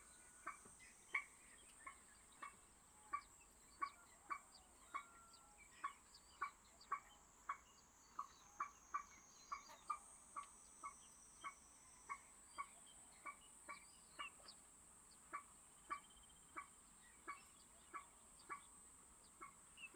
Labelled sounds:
Common Moorhen (Gallinula chloropus)
- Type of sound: call